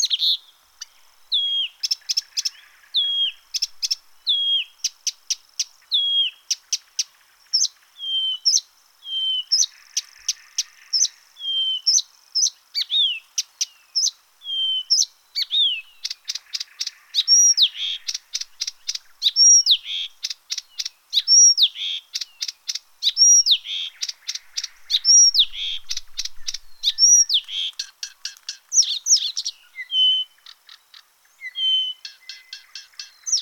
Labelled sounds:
Blyth's Reed Warbler (Acrocephalus dumetorum)